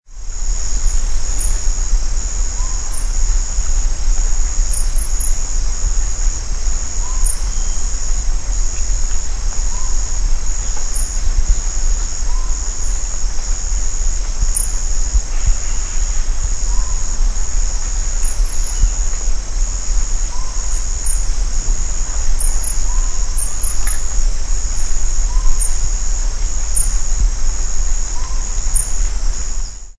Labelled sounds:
Opal-crowned Tanager (Tangara callophrys)
- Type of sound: call
- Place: Allpahuayo-Mishana Reserve, Loreto, Peru
- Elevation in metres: 150
- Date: 2010-06-05 14:50